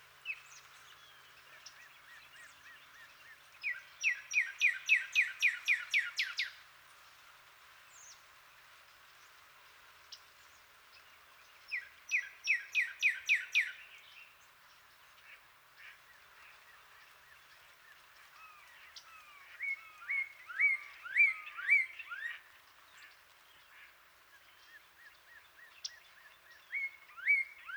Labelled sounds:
Northern Cardinal (Cardinalis cardinalis)
- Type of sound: song